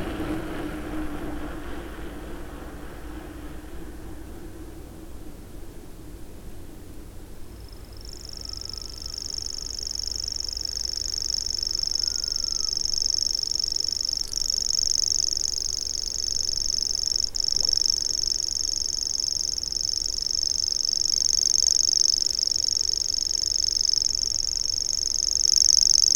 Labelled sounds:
Common Grasshopper Warbler (Locustella naevia)
- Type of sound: song